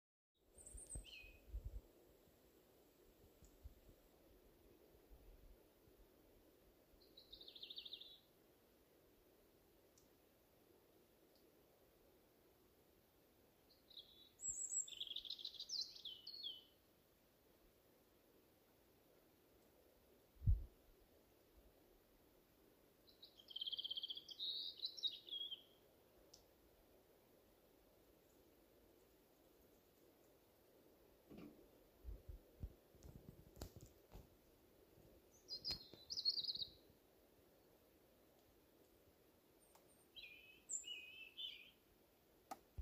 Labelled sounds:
European Robin (Erithacus rubecula)
- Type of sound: song
- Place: San Giovanni in Fiore, Provincia di Cosenza, Calabria, Italy
- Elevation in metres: 1300
- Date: 2019-03-24 14:00